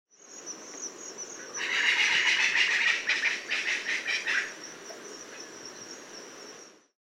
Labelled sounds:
Natal Spurfowl (Pternistis natalensis)
- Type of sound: call
- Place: Hills south of Sinda, Eastern province, Zambia
- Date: 2017-12-07 08:00